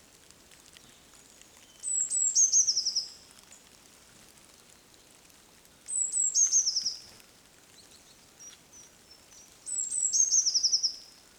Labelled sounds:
Eurasian Blue Tit (Cyanistes caeruleus)
- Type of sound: song